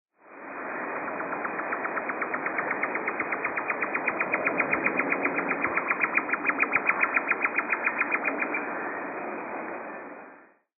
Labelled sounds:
Slender-tailed Nightjar (Caprimulgus clarus)
- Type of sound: song
- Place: Kerio Valley, Kenya
- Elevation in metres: 1125
- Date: 2012-03-01 19:00